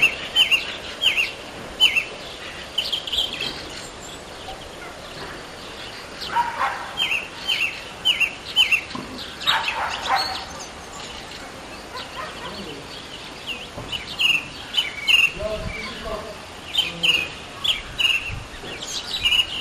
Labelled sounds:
Song Thrush (Turdus philomelos)
- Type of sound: song